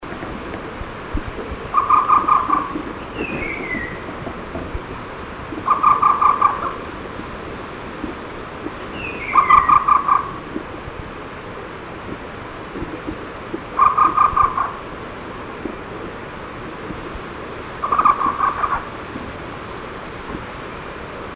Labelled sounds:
Choco Trogon (Trogon comptus)
- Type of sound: alarm
- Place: Esmeraldas: 18.5 road km NNW Alto Tambo, Ecuador
- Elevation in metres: 450
- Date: 1992-02-20 9:45